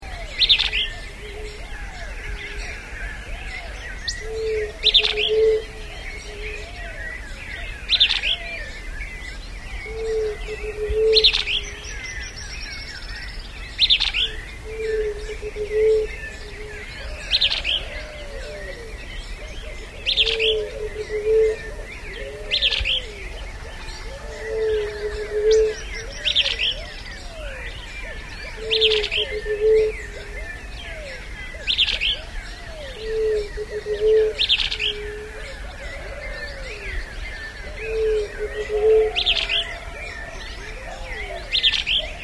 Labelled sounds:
Small-billed Elaenia (Elaenia parvirostris)
- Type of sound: song
- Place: Pampa Grande, Tariquia, Tarija, Bolivia
- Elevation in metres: 1050
- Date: 1992-10-07 5:40